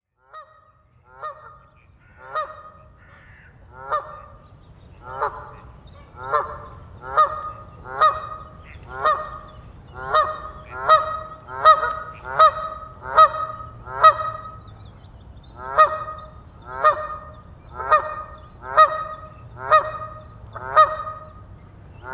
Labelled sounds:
Canada Goose (Branta canadensis)
- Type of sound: call
- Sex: female, male
- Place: Meinerswijk, Netherlands
- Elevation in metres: 10
- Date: 2020-04-16 09:41